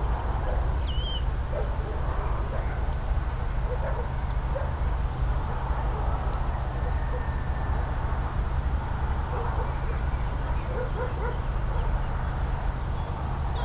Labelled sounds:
Wood Warbler (Phylloscopus sibilatrix)
- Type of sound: call